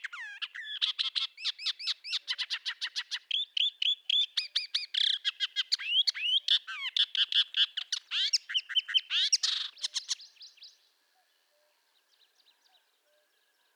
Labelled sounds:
Thick-billed Warbler (Arundinax aedon)
- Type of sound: song